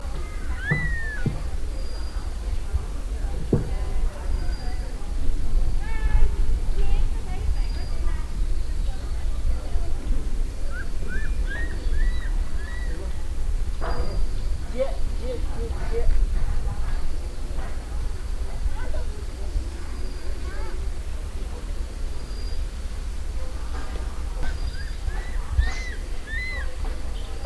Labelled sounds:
Crested Serpent Eagle (Spilornis cheela)
- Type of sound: flight call
- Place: Hunan province, Bai Yun Zhen, China
- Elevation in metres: 150
- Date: 2010-06-26